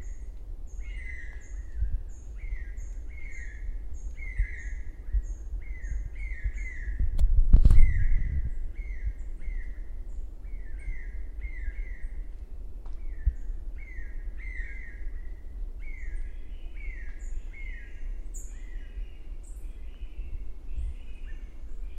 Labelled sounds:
Subtropical Cacique (Cacicus uropygialis)
- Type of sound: song